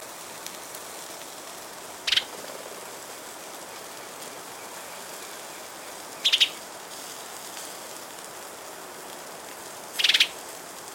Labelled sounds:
Southern Grey-headed Sparrow (Passer diffusus)
- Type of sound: call
- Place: Greater Plettenberg Bay, South Cape DC, Western Cape, South Africa
- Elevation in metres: 10
- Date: 2016-08-10 16:30
- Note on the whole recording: Birds feeding in a garden